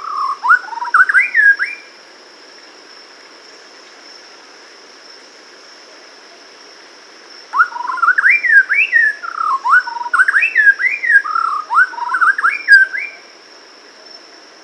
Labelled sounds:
White-crowned Shama (Copsychus stricklandii)
- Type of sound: song